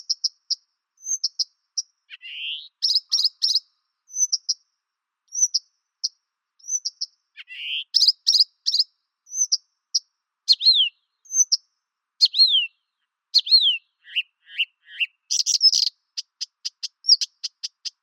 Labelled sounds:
Blyth's Reed Warbler (Acrocephalus dumetorum)
- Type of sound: song